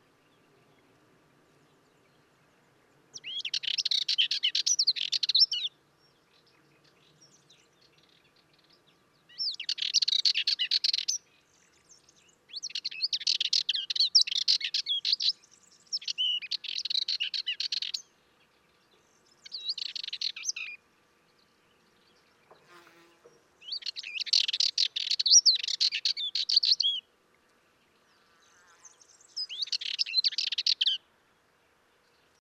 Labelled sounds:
Sardinian Warbler (Curruca melanocephala)
- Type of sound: song